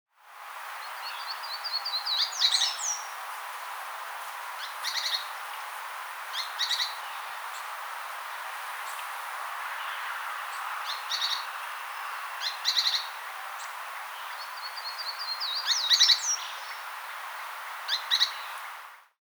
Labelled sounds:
Spix's Spinetail (Synallaxis spixi)
- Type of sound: song
- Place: Solís, Departamento de Maldonado, Uruguay
- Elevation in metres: 20
- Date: 2016-10-14 14:30
- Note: Pair present in the dense undergrowth along a trail cutting through an Eucalyptus grove. Editing: 0-1000 Hz was deamplified using a FFT filter and some wind-caused popping sounds were replaced. The recording was normalised to 40% and a 0.8 second fade in/out was added